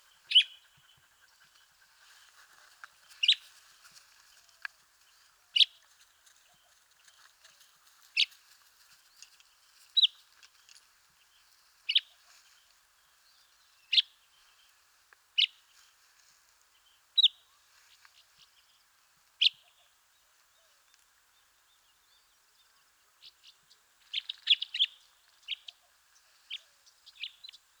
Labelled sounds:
Grey Silky-flycatcher (Ptiliogonys cinereus)
- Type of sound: call
- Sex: female
- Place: Santiago Etla, San Pablo Etla, Oaxaca, Mexico
- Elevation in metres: 1700
- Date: 2021-03-16 08:30